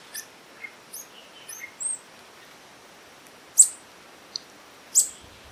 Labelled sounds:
Reddish Hermit (Phaethornis ruber)
- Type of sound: alarm call, flight call
- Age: adult
- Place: Pontal da Barra, Maceió, Alagoas, Brazil
- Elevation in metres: 0
- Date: 2022-01-08 7:58